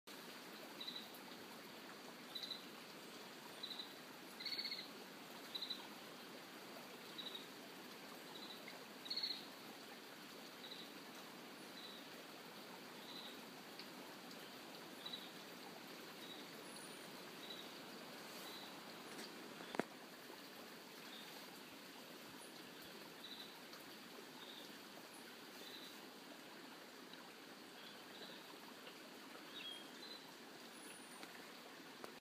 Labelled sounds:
Trilling Tapaculo (Scytalopus parvirostris)
- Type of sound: call
- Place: Siberia, Santa Cruz, Bolivia
- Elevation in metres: 2600
- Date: 2015-11-22 11:00